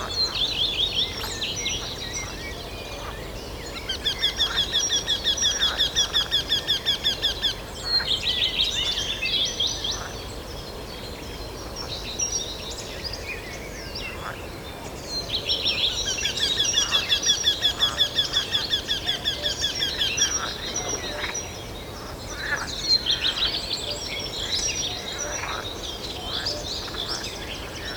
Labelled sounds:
Eurasian Wryneck (Jynx torquilla)
- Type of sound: song